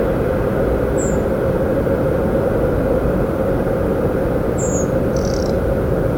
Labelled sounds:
Mistle Thrush (Turdus viscivorus)
- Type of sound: call, flight call, nocturnal flight call
- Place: El Prat de Llobregat, Spain
- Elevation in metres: -1840
- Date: 2019-11-09 4:25
- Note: Migrant calling in flight after a redwing. Unmanned rooftop recording